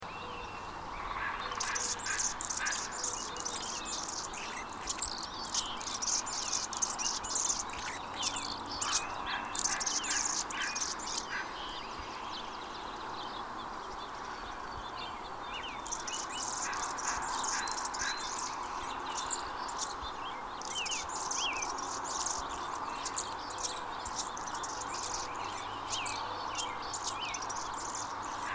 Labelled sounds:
Anna's Hummingbird (Calypte anna)
- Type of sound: song
- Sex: male
- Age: juvenile
- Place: Island View Beach Regional Park, Central Saanich, Vancouver Island, BC, Canada
- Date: 2012-07-07 06:41
- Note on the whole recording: jumbled song from HY male ANHU. Recorded on a Marantz PMD661 recorder using a Sennheiser ME66 microphone